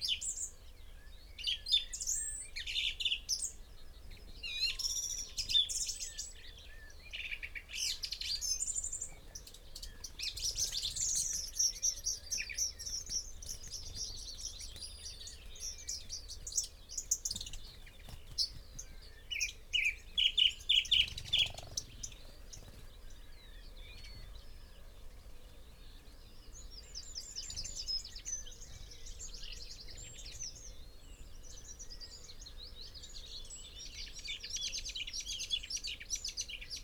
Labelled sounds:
Song Thrush (Turdus philomelos)
- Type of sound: song